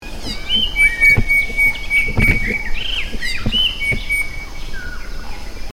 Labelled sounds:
White-bellied Drongo (Dicrurus caerulescens)
- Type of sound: call
- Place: Tiger Tops Karnali Lodge, Nepal
- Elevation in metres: 170
- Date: 2018-03-29 06:30